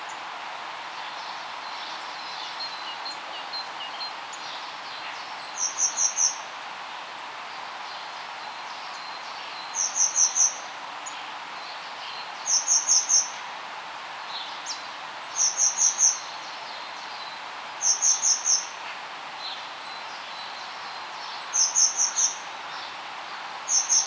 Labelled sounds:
Eurasian Blue Tit (Cyanistes caeruleus)
- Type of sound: song
- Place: Gemeinde Schlins (near Schlins), Feldkirch, Vorarlberg, Austria
- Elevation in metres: 550
- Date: 2021-02-20 07:30
- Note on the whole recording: unattended recording, right after dawn, garden at the egde of woodland